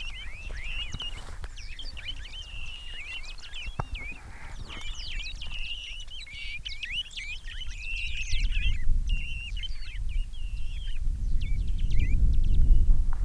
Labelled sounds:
Yellow-rumped Marshbird (Pseudoleistes guirahuro)
- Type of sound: song